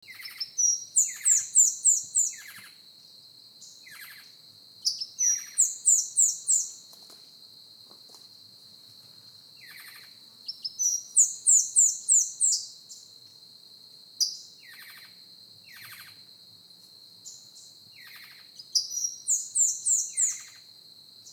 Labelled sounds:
Saffron-billed Sparrow (Arremon flavirostris)
- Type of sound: song
- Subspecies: polionotus
- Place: Aquidauana, Aquidauana, Mato Grosso do Sul, Brazil
- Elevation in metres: 160
- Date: 2021-04-26 06:30